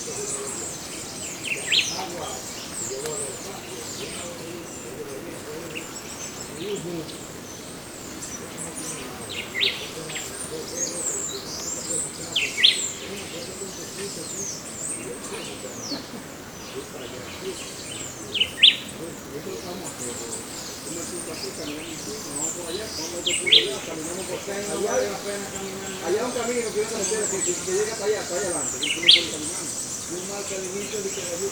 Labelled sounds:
Black-whiskered Vireo (Vireo altiloquus)
- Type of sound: song
- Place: Los Limones, Dominican Republic
- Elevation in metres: 280
- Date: 2014-09-30 12:30